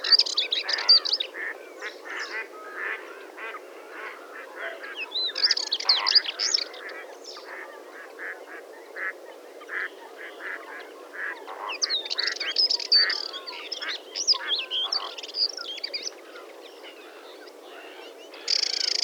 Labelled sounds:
Spectacled Warbler (Curruca conspicillata)